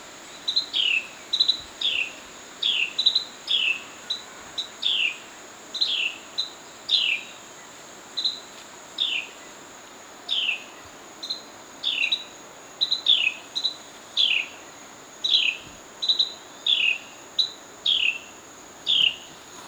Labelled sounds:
Carolina Wren (Thryothorus ludovicianus)
- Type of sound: alarm call, call
- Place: Virginia (near Gordonsville), Orange County, Virginia, United States
- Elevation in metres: 200
- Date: 2017-08-05 17:53